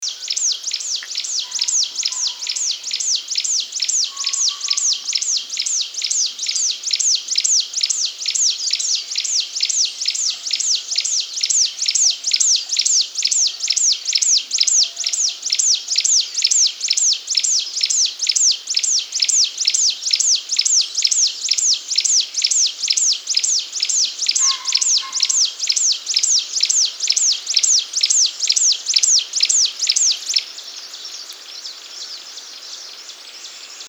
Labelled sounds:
Chinese Leaf Warbler (Phylloscopus yunnanensis)
- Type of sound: song
- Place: Lingangshan, Beijing, Beijing Shi, China
- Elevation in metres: 1800
- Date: 2016-05-21 06:54